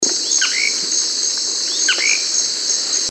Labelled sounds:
Blue-crowned Manakin (Lepidothrix coronata)
- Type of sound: song
- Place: Rio Javarí, AM. Reserva Natural Palmarí, Brazil
- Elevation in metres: 80
- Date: 2003-09-22 10:50
- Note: terra firme forest, near river